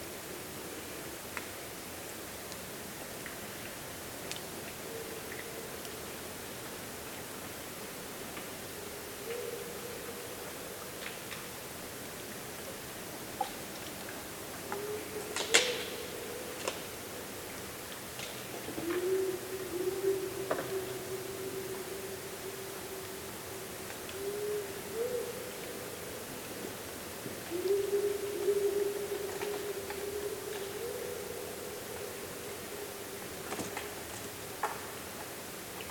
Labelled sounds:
Powerful Owl (Ninox strenua)
- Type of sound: song